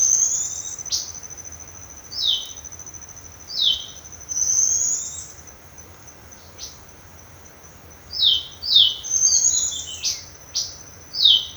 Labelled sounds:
Short-tailed Parrotbill (Neosuthora davidiana)